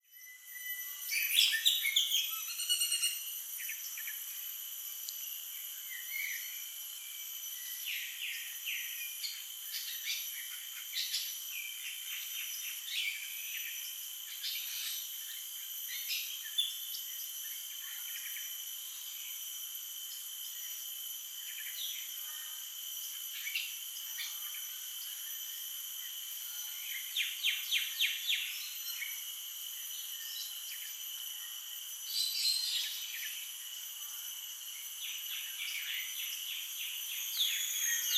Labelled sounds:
Crow-billed Drongo (Dicrurus annectens)
- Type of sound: call, subsong
- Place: BirdLife International (Asia) Office, Singapore
- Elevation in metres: 10
- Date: 2022-02-26 16:30